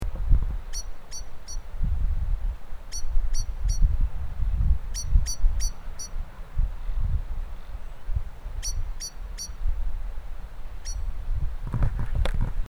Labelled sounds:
Common Blackbird (Turdus merula)
- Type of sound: call
- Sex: male
- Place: Bigton, Shetland Islands, Scotland, United Kingdom
- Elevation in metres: 70
- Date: 2019-12-24 10:00
- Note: Calls from bird on wire by valley